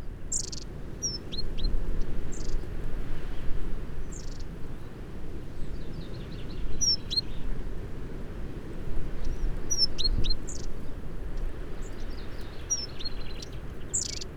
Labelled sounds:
Long-tailed Tit (Aegithalos caudatus)
- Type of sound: call